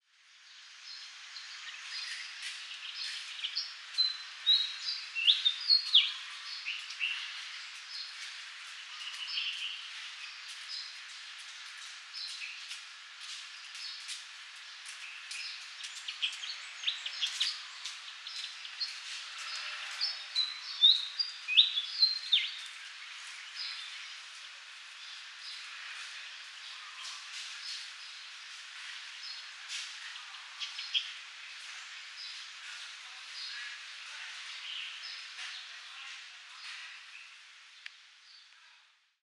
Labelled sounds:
Malaysian Pied Fantail (Rhipidura javanica)
- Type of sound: song
- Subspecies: longicauda
- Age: adult
- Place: Chakto Mukh (near Phnom Penh), Daun Penh, Phnom Penh, Cambodia
- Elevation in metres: 20
- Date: 2018-10-19 08:00